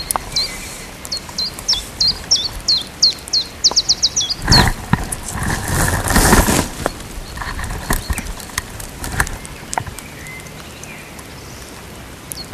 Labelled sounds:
Common Chiffchaff (Phylloscopus collybita)
- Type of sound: song